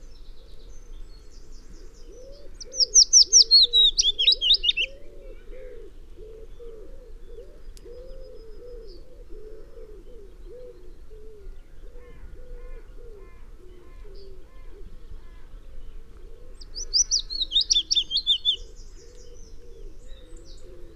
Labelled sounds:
Willow Warbler (Phylloscopus trochilus)
- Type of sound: song
- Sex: male
- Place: Ryedale District (near Helperthorpe), North Yorkshire, England, United Kingdom
- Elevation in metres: 80
- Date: 2010-07-04 05:58